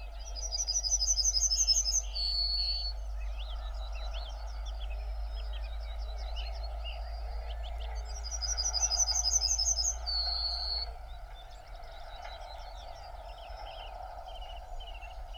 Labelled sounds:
Yellowhammer (Emberiza citrinella)
- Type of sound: song